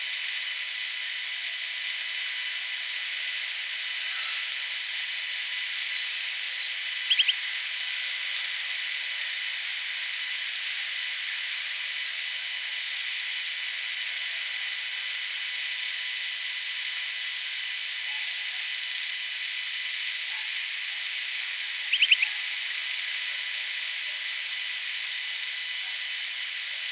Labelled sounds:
Upland Sandpiper (Bartramia longicauda)
- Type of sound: nocturnal flight call
- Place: Xochimilco (near Ciudad de México), Ciudad de México, Mexico
- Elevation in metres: 2300
- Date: 2020-08-16 23:30